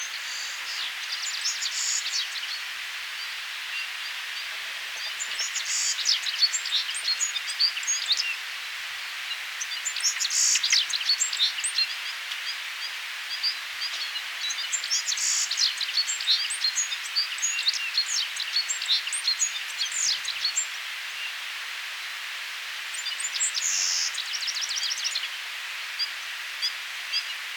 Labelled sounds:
Citril Finch (Carduelis citrinella)
- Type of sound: call, flight call, song
- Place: Baden-Württemberg (near Feldberg (Schwarzwald)), Freiburg, Baden-Württemberg, Germany
- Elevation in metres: 1400
- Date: 2017-06-08 11:00